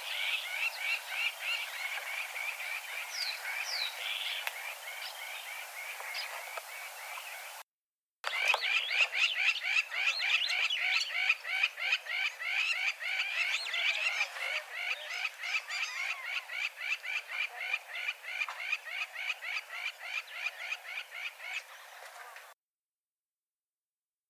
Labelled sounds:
Crowned Lapwing (Vanellus coronatus)
- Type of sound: call